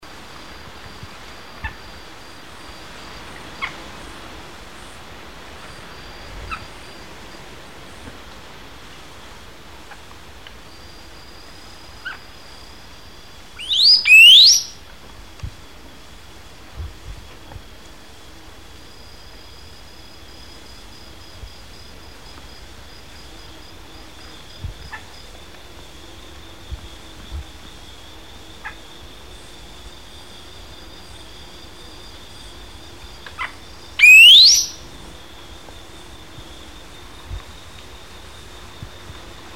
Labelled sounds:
Chestnut-capped Piha (Lipaugus weberi)
- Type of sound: call, song
- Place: Reserva La Serrana (Vereda La Serrana), Anori, Antioquia, Colombia
- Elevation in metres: 1800
- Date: 2000-06-05 16:00